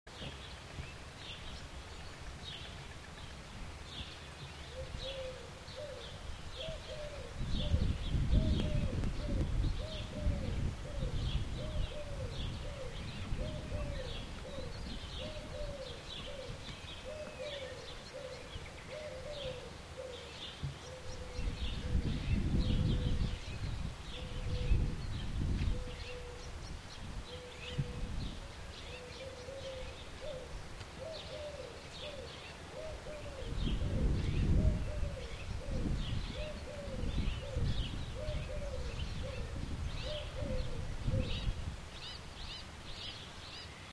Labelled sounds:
Eurasian Collared Dove (Streptopelia decaocto)
- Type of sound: song
- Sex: male
- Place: dehesa de abajo, puebla del río, sevilla, andalucía, Spain
- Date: 2015-05-14
- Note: El lugar es una finca donde hay ganadería, caza menor y a la vez funciona como lugar de esparcimiento para los autóptonos, a la par de ser refugio para la fauna. Allí se encuentra la mayor colonia de cigueña blanca en acebuche de toda Europa. La zona consiste en un espacio abierto que linda con un gran pinar. Además hay un arroyo, el Majaberraque, una laguna y un bosque adehesado de acebuches